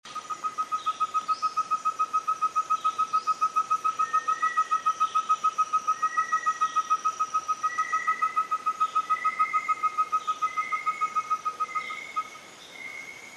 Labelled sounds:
Pacific Pygmy Owl (Glaucidium peruanum)
- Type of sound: song
- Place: Hacienda La Clementina, Los Ríos, Ecuador
- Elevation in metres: 60
- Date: 2011-07-05 05:45